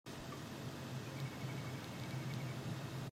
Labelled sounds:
Little Grebe (Tachybaptus ruficollis)
- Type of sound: nocturnal flight call
- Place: Arrondissement de Langon (near Mongauzy), Gironde, Nouvelle-Aquitaine, France
- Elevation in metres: 40
- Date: 2023-04-03 01:30